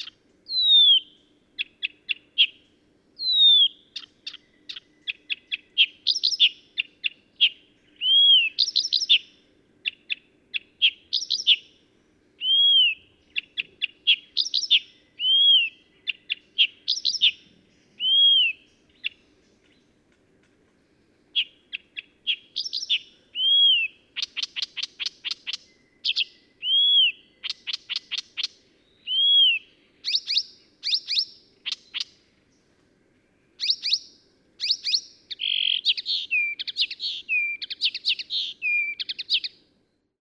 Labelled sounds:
Blyth's Reed Warbler (Acrocephalus dumetorum)
- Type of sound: song